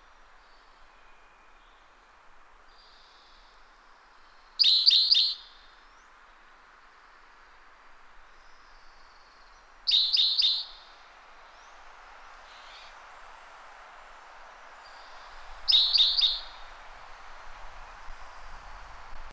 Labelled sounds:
Spotted Towhee (Pipilo maculatus)
- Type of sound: song